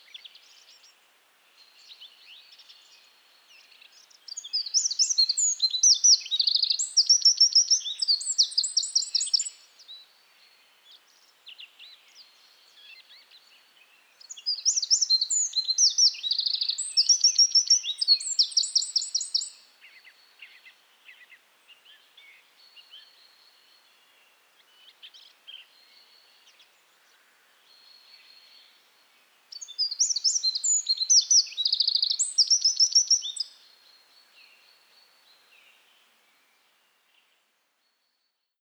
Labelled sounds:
Eurasian Wren (Troglodytes troglodytes)
- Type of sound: song